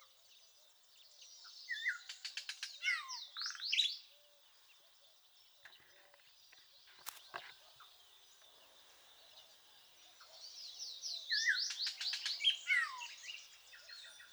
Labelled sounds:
Blue Mockingbird (Melanotis caerulescens)
- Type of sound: song
- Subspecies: caerulescens
- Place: San Pablo Etla, San Pablo Etla, Oaxaca, Mexico
- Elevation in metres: 1700
- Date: 2023-06-28 06:10